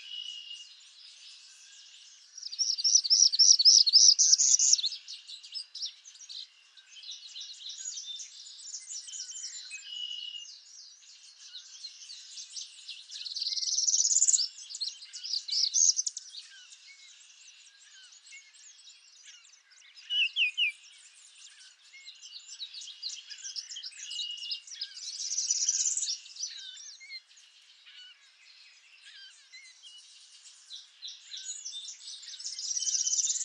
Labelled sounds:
Northern Parula (Setophaga americana)
- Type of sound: song